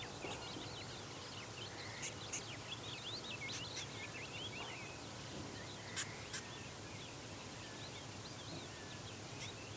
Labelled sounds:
Trumpeter Finch (Bucanetes githagineus)
- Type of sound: flight call, nocturnal flight call
- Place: Province de Boulemane, Fès-Meknès, Morocco
- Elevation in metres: 950
- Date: 2020-03-27 06:40